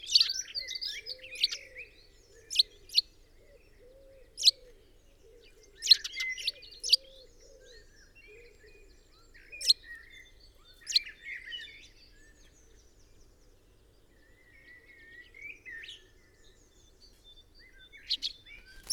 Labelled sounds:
Eurasian Tree Sparrow (Passer montanus)
- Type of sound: call
- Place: Ryedale District (near Helperthorpe), North Yorkshire, England, United Kingdom
- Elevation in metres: 80
- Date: 2013-05-18 06:23